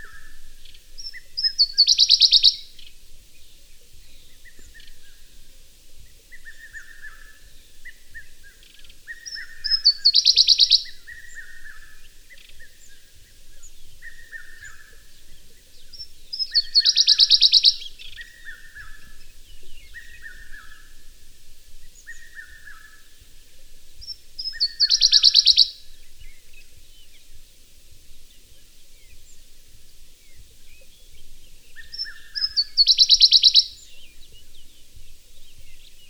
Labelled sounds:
Barratt's Warbler (Bradypterus barratti)